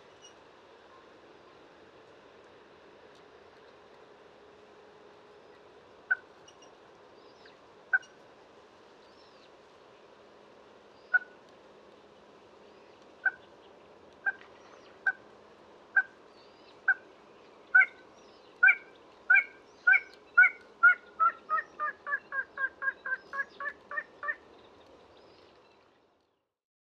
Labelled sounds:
Little Crake (Zapornia parva)
- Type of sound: song